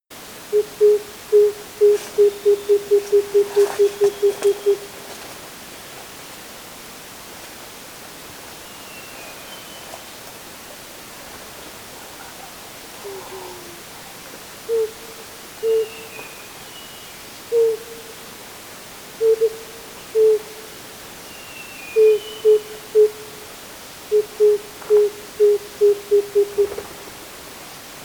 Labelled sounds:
Tambourine Dove (Turtur tympanistria)
- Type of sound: song
- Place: Nyamigado camp (and day trips from here), Mafwemiro forest, Mpwapwa, Dodoma Region, Tanzania
- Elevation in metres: 1996
- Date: 2019-06-21 17:08